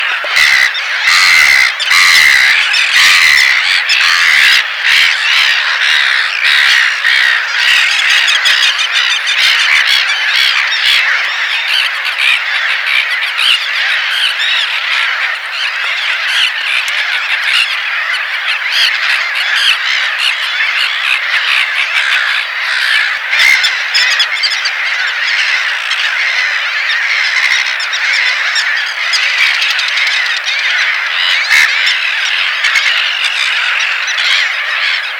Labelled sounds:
Common Tern (Sterna hirundo)
- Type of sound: alarm call, call, flight call
- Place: Lansargues, Hérault, Occitanie, France
- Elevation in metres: 0
- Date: 2017-05-17 21:30